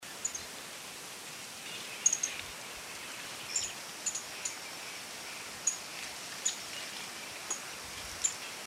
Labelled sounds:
Ocellated Piculet (Picumnus dorbignyanus)
- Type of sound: call
- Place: Achira, Samaipata, Santa Cruz, Bolivia
- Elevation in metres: 1570
- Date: 2021-02-19 12:13
- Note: DCB 821-14e